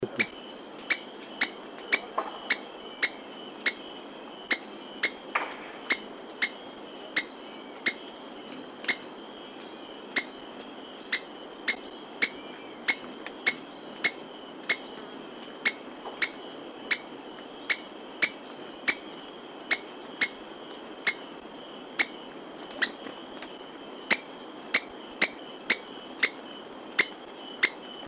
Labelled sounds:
Helmeted Pygmy Tyrant (Lophotriccus galeatus)
- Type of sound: call
- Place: São Gabriel da Cachoeira, Amazonas, Brazil
- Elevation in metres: 70
- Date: 1998-12-18 10:15
- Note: left bank of rio Negro - terra firme forest - same bird as recorded in XC97586, now after playback